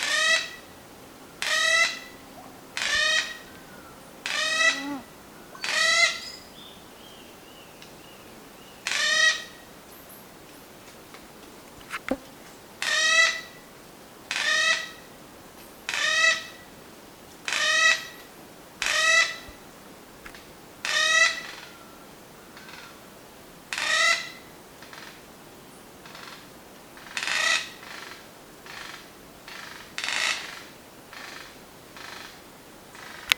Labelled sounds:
Black-billed Mountain Toucan (Andigena nigrirostris)
- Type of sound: song